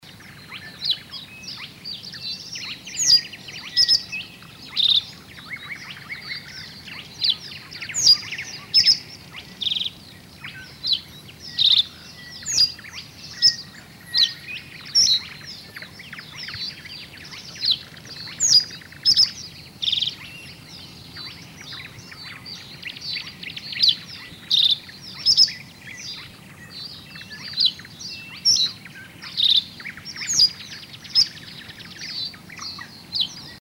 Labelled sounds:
Common Reed Bunting (Emberiza schoeniclus)
- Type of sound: song
- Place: Porsemosen, Denmark
- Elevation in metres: 10
- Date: 1982-05-14